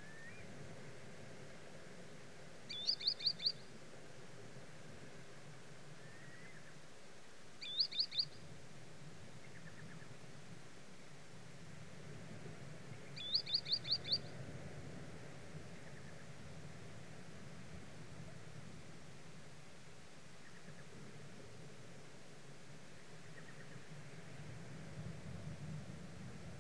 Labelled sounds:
Green Sandpiper (Tringa ochropus)
- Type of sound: nocturnal flight call